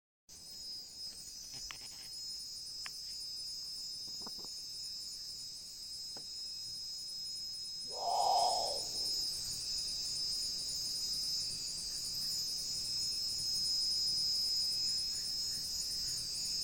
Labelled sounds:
Great Potoo (Nyctibius grandis)
- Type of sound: song
- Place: Centro Agroforestal Guayuyaco, Piamonte, Cauca, Colombia
- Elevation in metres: 300
- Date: 2020-10-28 22:00
- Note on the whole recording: grabación realizada con Celular